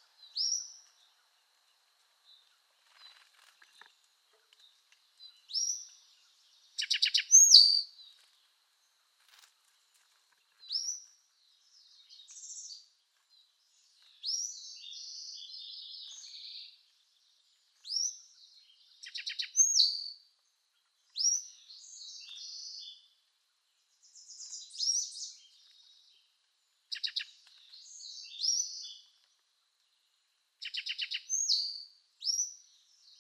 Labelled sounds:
Cordilleran Flycatcher (Empidonax occidentalis)
- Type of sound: call